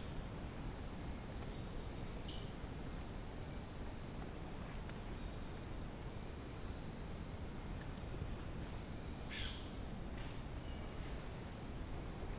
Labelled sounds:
Western Parotia (Parotia sefilata)
- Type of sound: call